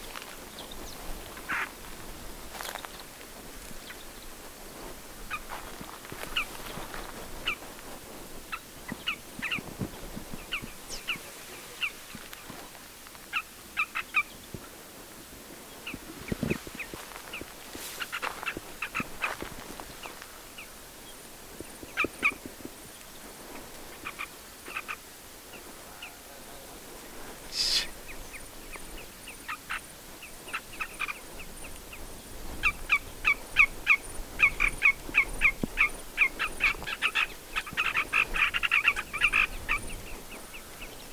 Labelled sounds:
Northern Carmine Bee-eater (Merops nubicus)
- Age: adult
- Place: Aledeghi Wildlife Reserve - Hallaydeghe Asebot National park, Ethiopia
- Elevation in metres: 800
- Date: 2019-10-23 08:30
- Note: A few birds sitting in a tree and I manage to sneak up to get a sound recording